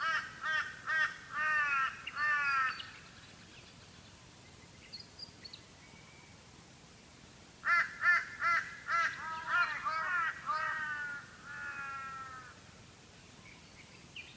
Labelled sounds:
Torresian Crow (Corvus orru)
- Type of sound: call
- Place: Pannawonica, Western Australia, Australia
- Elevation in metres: 180
- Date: 2012-09-17 06:50
- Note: Unedited call